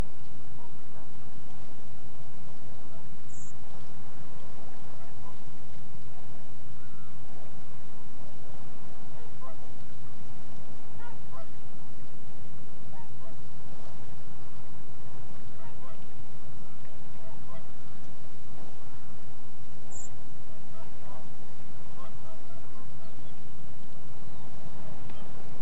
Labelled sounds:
Common Blackbird (Turdus merula)
- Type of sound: chup calls
- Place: Carne, Wexford, County Wexford, Ireland
- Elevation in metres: 0
- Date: 2022-12-02 08:00